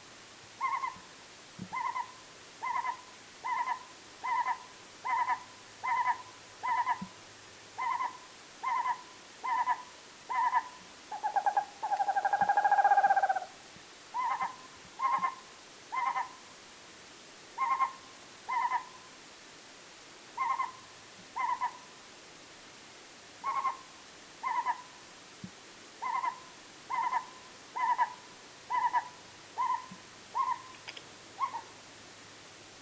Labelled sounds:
Western Screech Owl (Megascops kennicottii)